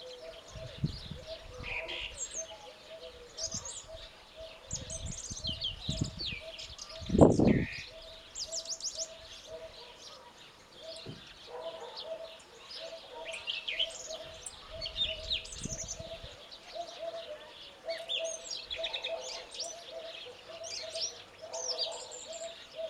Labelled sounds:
Song Thrush (Turdus philomelos)
- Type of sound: song